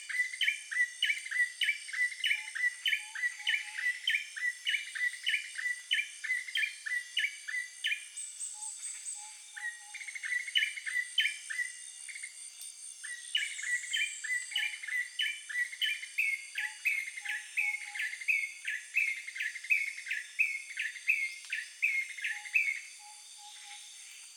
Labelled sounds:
Rufous-tailed Tailorbird (Orthotomus sericeus)
- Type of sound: song
- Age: adult
- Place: Kota Tinggi, Johor, Malaysia
- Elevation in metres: 10
- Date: 2022-09-04 8:01